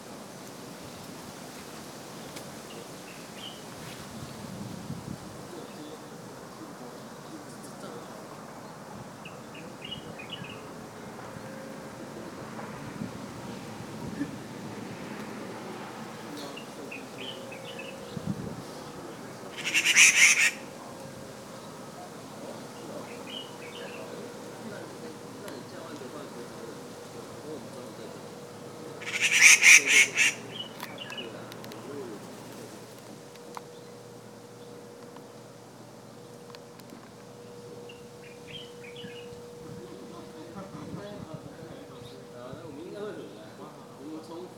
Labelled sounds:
Grey Treepie (Dendrocitta formosae)
- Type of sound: song